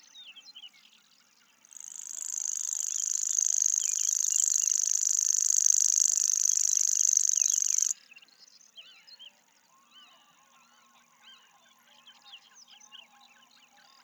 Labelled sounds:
Common Grasshopper Warbler (Locustella naevia)
- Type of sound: song